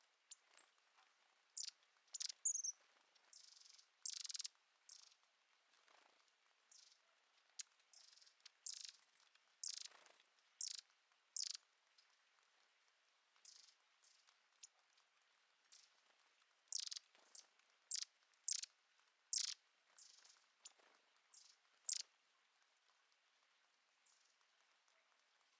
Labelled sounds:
Long-tailed Tit (Aegithalos caudatus)
- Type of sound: call, flight call
- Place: Underhill Farm, Peak National Park, Staffordshire, England, United Kingdom
- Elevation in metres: 340
- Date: 2018-01-05 14:00
- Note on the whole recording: Around 15 birds interacting